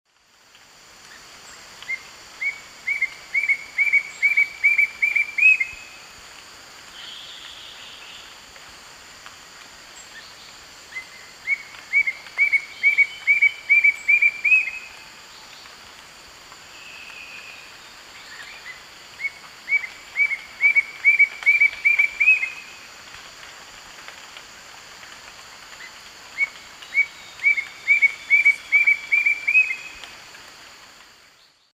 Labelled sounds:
Bright-rumped Attila (Attila spadiceus)
- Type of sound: song
- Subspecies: spadiceus
- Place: Orellana: 'Yuturi Lodge', s-bank Río Napo, Ecuador
- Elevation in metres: 220